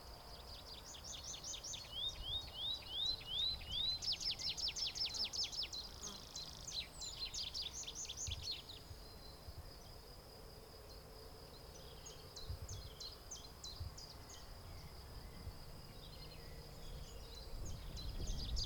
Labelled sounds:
Tree Pipit (Anthus trivialis)
- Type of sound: song